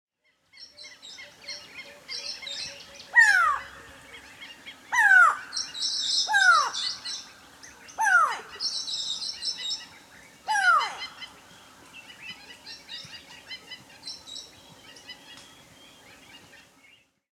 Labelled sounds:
Grey Go-away-bird (Crinifer concolor)
- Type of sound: call
- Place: Kafue National Park, Zambia
- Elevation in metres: 1100
- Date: 2023-08-22 07:30